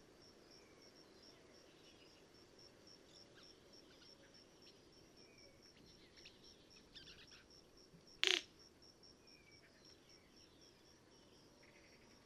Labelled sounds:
Greater Roadrunner (Geococcyx californianus)
- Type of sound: bill rattle